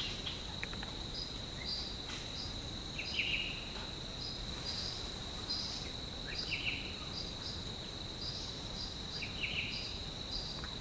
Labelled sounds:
Blyth's Shrike-babbler (Pteruthius aeralatus)
- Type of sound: song